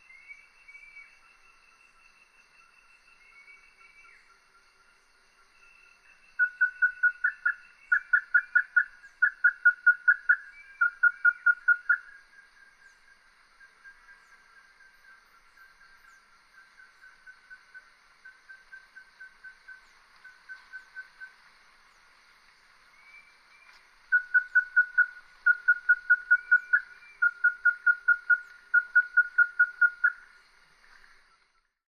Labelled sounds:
Yellow-throated Tinkerbird (Pogoniulus subsulphureus)
- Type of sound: song